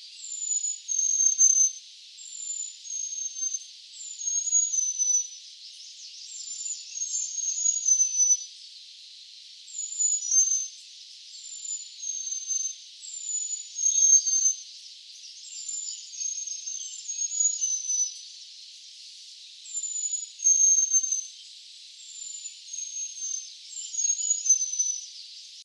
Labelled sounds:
Small Niltava (Niltava macgrigoriae)
- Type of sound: song